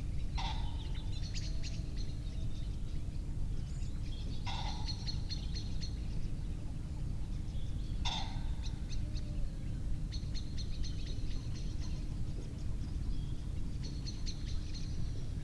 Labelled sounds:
Common Pheasant (Phasianus colchicus)
- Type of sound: call